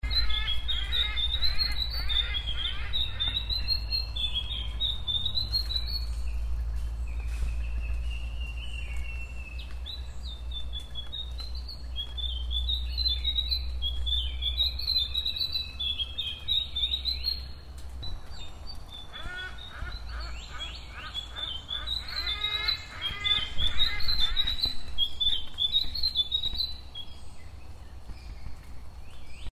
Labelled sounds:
Forest Robin (Stiphrornis erythrothorax)
- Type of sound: song
- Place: Mabira forest, Mukono, Central Region, Uganda
- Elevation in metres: 1200
- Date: 2014-04-04 07:00